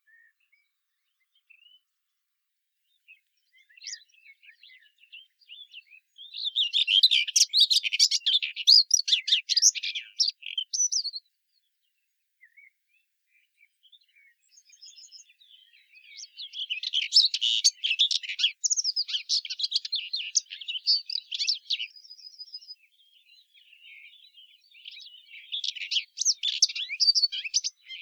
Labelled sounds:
Common Whitethroat (Curruca communis)
- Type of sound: song